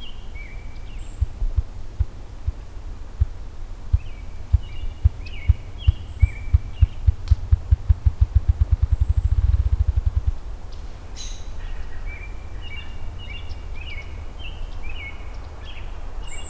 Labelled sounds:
Ruffed Grouse (Bonasa umbellus)
- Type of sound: drumming